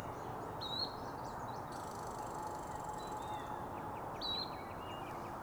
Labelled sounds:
Yellow-bellied Flycatcher (Empidonax flaviventris)
- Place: West Bush Lake Park (near Minneapolis), Hennepin County, Minnesota, United States
- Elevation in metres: 260
- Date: 2022-05-23 06:30